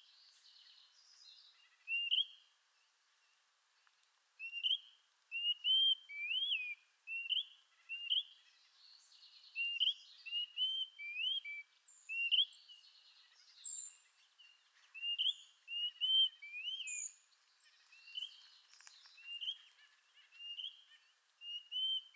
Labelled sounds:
Greater Pewee (Contopus pertinax)